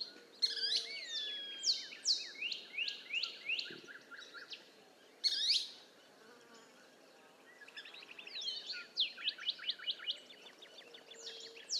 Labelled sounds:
Thick-billed Kingbird (Tyrannus crassirostris)
- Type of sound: call